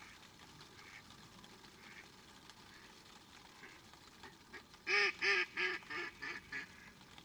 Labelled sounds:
Mallard (Anas platyrhynchos)
- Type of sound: nocturnal flight call
- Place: Arrondissement de Cosne-Cours-sur-Loire (near Arbourse), Nièvre, Bourgogne-Franche-Comté, France
- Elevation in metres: 280
- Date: 2024-02-13 06:30